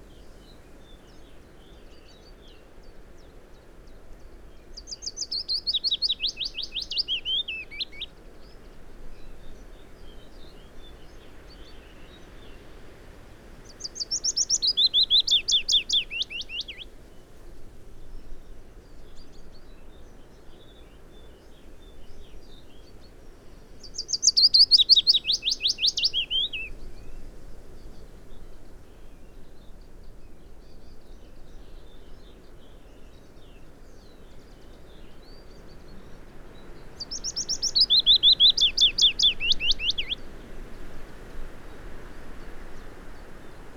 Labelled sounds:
Willow Warbler (Phylloscopus trochilus)
- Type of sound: song